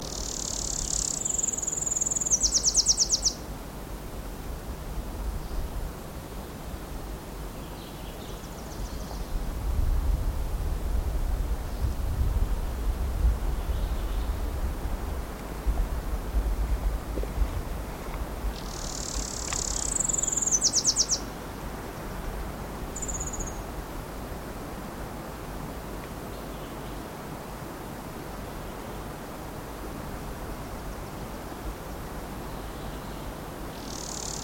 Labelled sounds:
Sichuan Leaf Warbler (Phylloscopus forresti)
- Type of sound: song
- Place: Jiuzhaigou, China
- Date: 1999-05-25
- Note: Previously published on AVoCet as AV5412. Certainty: less than 100%. ID determined by: has a very strong broad bright coronal stripe [Ed.: needs verification given taxonomic and ID issues surrounding this group; actually very closely matches P. pulcher XC 19951]. GPS: xeno-canto. Habitat: This bird is calling in the understorey of rather fairly open tall primeval spruce forest